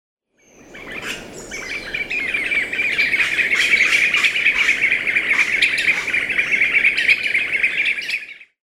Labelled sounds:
White-fronted Nunbird (Monasa morphoeus)
- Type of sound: Song, alarm call
- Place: Valença, Bahia., Brazil
- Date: 2008-07-18 10:00
- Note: In group